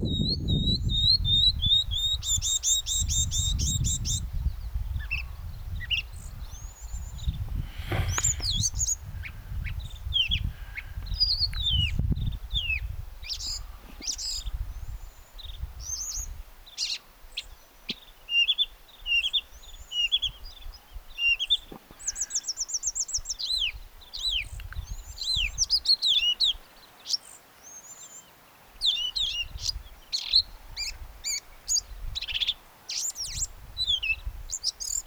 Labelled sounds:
Kalahari Scrub Robin (Cercotrichas paena)